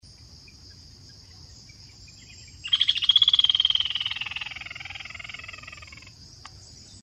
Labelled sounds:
Grey-breasted Crake (Laterallus exilis)
- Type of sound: song
- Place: Coqueiro Seco, Alagoas, Brazil
- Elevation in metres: 20
- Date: 2020-09-17 05:30